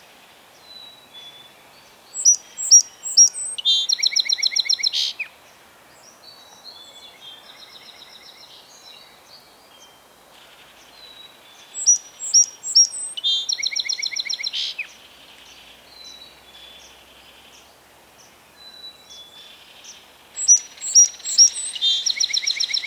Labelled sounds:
Song Sparrow (Melospiza melodia)
- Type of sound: song